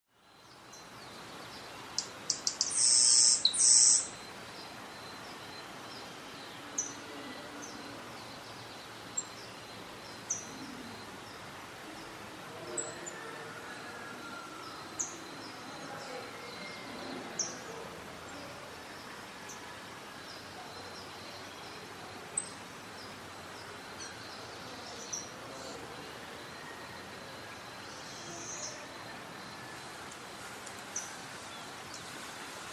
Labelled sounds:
Yellow-browed Sparrow (Ammodramus aurifrons)
- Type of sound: song
- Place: El Chaco, Napo, Ecuador
- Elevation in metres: 1600
- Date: 2019-09-01 08:00